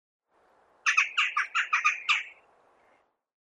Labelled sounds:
Western Jackdaw (Coloeus monedula)
- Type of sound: flight call
- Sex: male
- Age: adult
- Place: Gmina Łomianki (near Łomianki Dolne), Warsaw West County, Masovian Voivodeship, Poland
- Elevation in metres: 80
- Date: 2020-10-25 10:00